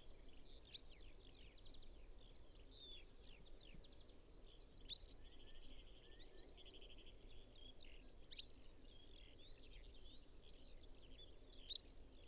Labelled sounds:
Western Yellow Wagtail (Motacilla flava)